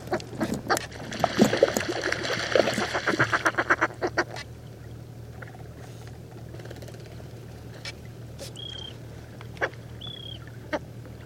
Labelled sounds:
Northern Fulmar (Fulmarus glacialis)
- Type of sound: call
- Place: Ny-Ålesund, Svalbard, Norway
- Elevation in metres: 0
- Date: 2014-07-08 05:30
- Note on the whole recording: Birds feeding on the sea, Zoom H6 Telinga stereo mic with small parabola